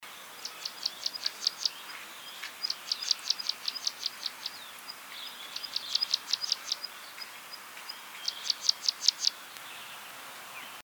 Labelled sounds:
Karoo Prinia (Prinia maculosa)
- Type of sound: song
- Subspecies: maculosa
- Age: adult
- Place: Kirstenbosch Botanical Garden, Cape Town, Western Cape, South Africa
- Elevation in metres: 130
- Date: 2019-10-17 10:01